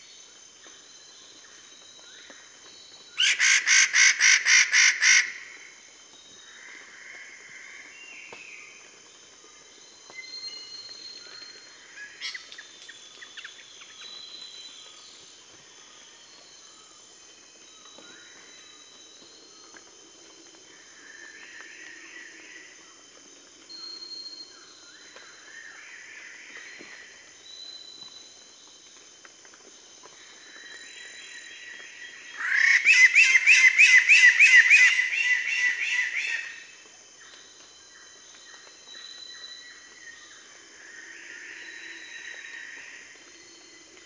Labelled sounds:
Standardwing (Semioptera wallacii)
- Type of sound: song